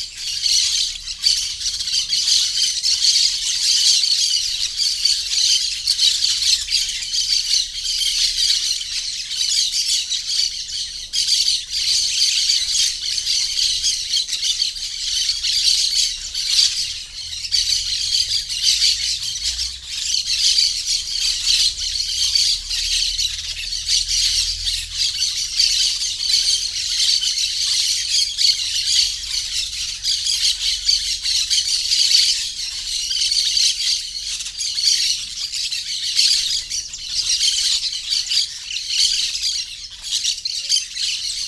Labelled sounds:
Yellow-chevroned Parakeet (Brotogeris chiriri)
- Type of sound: song